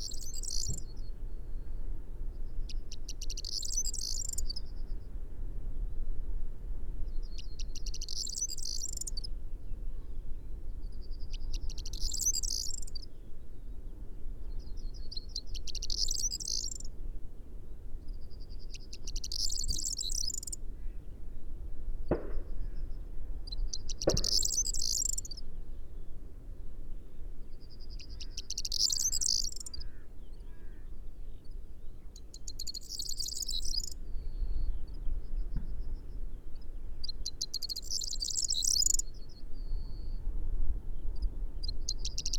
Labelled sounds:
Corn Bunting (Emberiza calandra)
- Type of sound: song